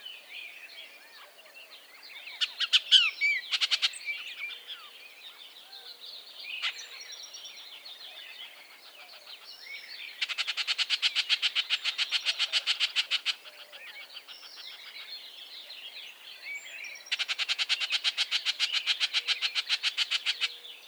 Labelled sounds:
Bullock's Oriole (Icterus bullockii)